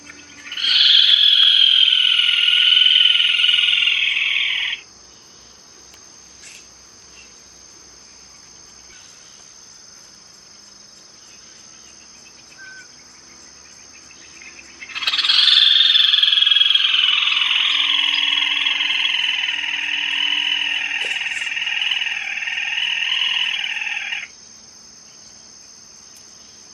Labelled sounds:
Rufous-sided Crake (Laterallus melanophaius)
- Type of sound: song
- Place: Setor Samambaia, mata seca, perto da UFG-Agronomia, Goiânia-Goiás, Brazil
- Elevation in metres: 750
- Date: 2019-02-01 7:58